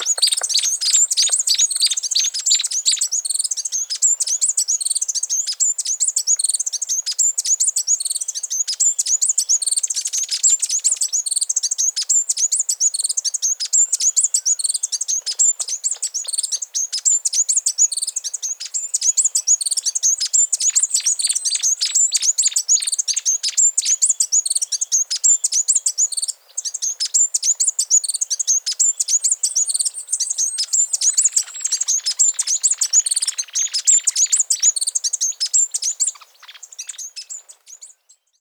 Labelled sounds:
Blue-backed Conebill (Conirostrum sitticolor)
- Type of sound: song
- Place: Balsas District (near Collonce), Chachapoyas, Amazonas, Peru
- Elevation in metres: 3500
- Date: 2023-12-03 07:00